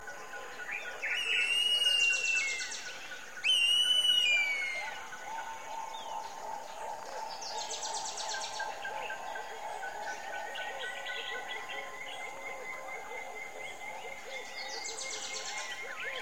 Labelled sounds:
Long-tailed Hawk (Urotriorchis macrourus)
- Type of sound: call
- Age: adult
- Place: Mont Tonkoui (lower area), Man, Montagnes District, Ivory Coast
- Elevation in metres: 800
- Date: 2020-01-11 07:30
- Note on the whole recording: Two birds hunting inside and over a dense bushy area, between forest and a small cultivated area. Calling from a small tree